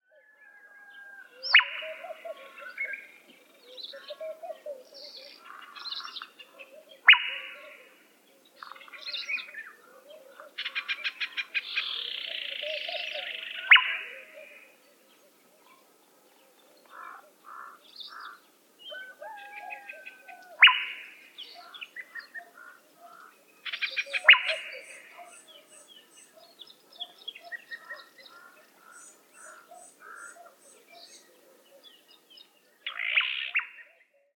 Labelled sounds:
Crimson-breasted Shrike (Laniarius atrococcineus)
- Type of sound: call, fowl
- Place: City of Matlosana (near Klerksdorp), Southern DC, North West, South Africa
- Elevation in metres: 1400
- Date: 2021-08-20 06:00